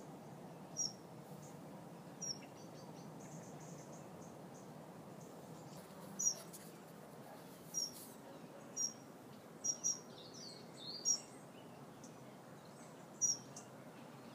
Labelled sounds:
Dunnock (Prunella modularis)
- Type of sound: call